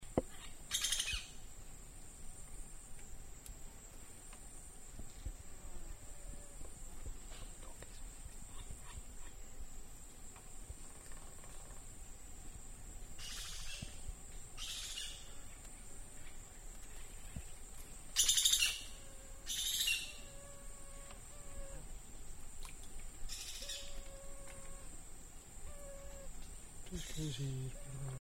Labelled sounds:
Cinnamon Woodpecker (Celeus loricatus)
- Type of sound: call
- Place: Bocas del Atrato, Turbo, Antioquia, Colombia
- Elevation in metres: 5
- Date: 2012-07-04 16:00
- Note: Recorded by Laura Agudelo